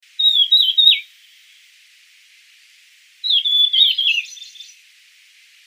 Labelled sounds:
Rusty-capped Fulvetta (Schoeniparus dubius)
- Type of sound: song
- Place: Ham Rong Botanical Gardens, Sa Pa, Vietnam
- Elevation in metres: 1600
- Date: 2010-03-26